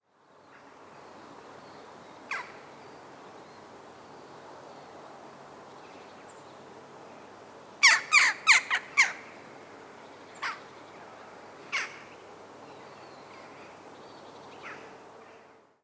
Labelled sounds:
Western Jackdaw (Coloeus monedula)
- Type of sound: flight call
- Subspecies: soemmerringii
- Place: Tartu, Tartu City, Tartu maakond, Estonia
- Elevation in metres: 70
- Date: 2020-08-07 06:00